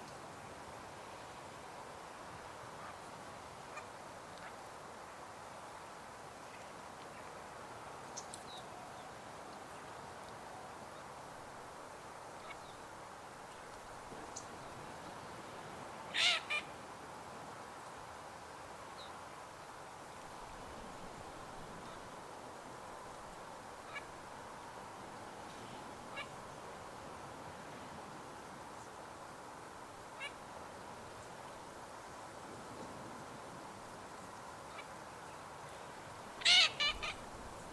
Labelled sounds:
Eurasian Teal (Anas crecca)
- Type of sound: call